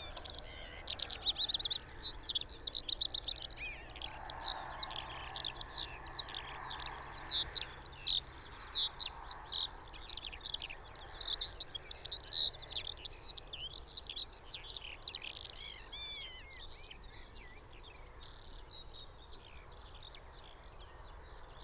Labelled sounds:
Eurasian Skylark (Alauda arvensis)
- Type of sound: song